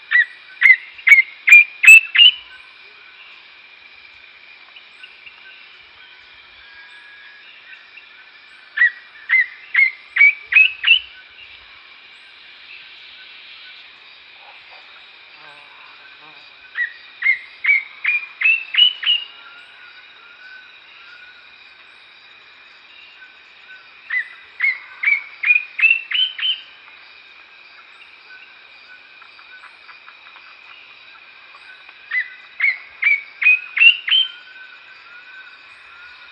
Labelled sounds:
Black Antbird (Cercomacroides serva)